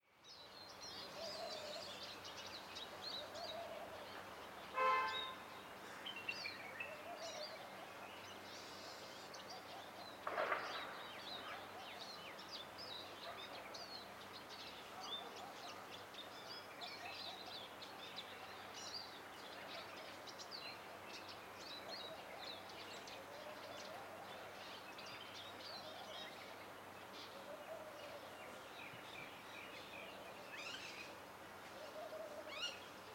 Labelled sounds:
Eurasian Siskin (Spinus spinus)
- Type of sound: call, song
- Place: Abu Dhabi-Royal Stables, United Arab Emirates
- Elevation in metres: 10
- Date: 2020-03-09 16:30
- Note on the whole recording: c12 in tall gum tree, but only 3 visible at any one time; giving typical twittering song. High pass filter (1000Hz/6db) applied. The species is a rare migrant through the UAE